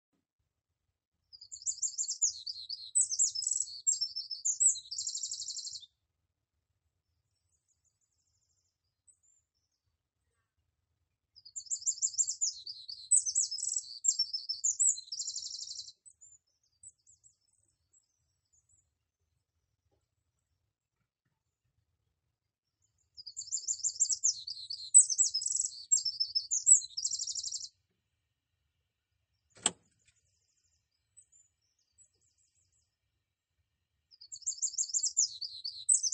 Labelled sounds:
Eurasian Wren (Troglodytes troglodytes)
- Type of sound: call, song
- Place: Campo de Gibraltar (near Tarifa), Cádiz, Andalucía, Spain
- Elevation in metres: 260
- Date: 2020-05-02 08:00